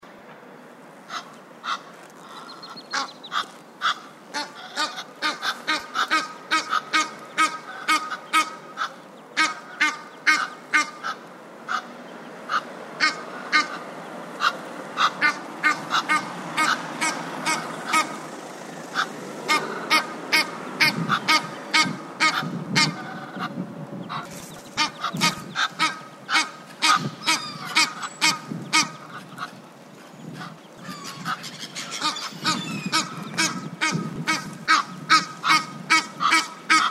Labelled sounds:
Egyptian Goose (Alopochen aegyptiaca)
- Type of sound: call
- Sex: female, male
- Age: juvenile
- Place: Zuidoost Singelsgracht e.o., Den Haag, ZH, Netherlands
- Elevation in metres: 0
- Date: 2011-11-11 15:45
- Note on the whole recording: Calls of female, male and downy young. [52.077, 4.324]